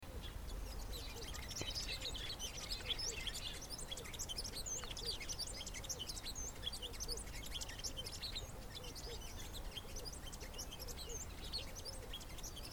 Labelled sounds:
Greater Double-collared Sunbird (Cinnyris afer)
- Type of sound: song
- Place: Mbabane, Swaziland
- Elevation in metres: 1250
- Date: 2010-06-12 07:00
- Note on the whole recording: Subsong while feeding, call, song